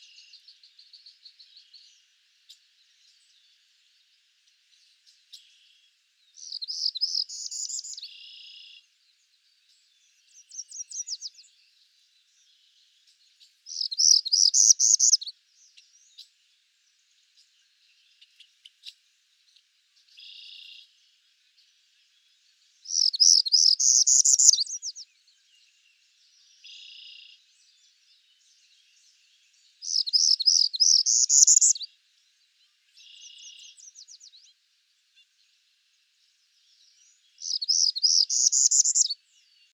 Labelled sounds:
Northern Parula (Setophaga americana)
- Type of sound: song